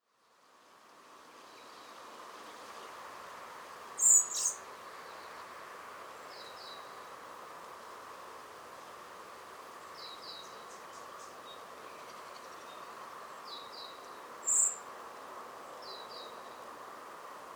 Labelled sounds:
Common Blackbird (Turdus merula)
- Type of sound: call
- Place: Bodegraven, Bodegraven-Reeuwijk, Zuid-Holland, Netherlands
- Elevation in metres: 0
- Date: 2023-06-13 05:45